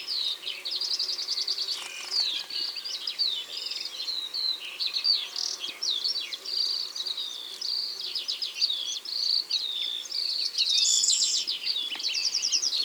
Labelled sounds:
Bluethroat (Luscinia svecica)